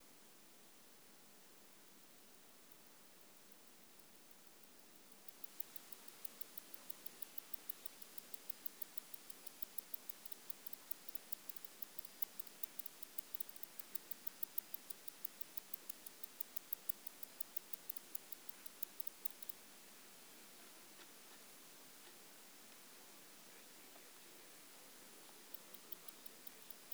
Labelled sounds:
Southern Saw-tailed Bush-cricket (Barbitistes fischeri)
- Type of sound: calling song
- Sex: male
- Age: adult
- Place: Cevennes, ca 4.5 km N St. Etienne Vallée Française (2 km N Gardon), France
- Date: 1992-06-22
- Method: studio recording